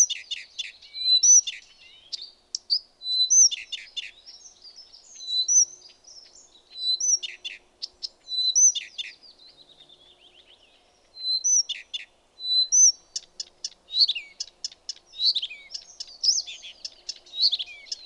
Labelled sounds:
Blyth's Reed Warbler (Acrocephalus dumetorum)
- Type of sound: song